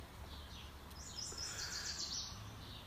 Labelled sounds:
American Yellow Warbler (Setophaga aestiva)
- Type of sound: song
- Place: Red Butte Canyon MAPS Station, United States
- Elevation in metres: 1900
- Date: 2017-05-21 10:30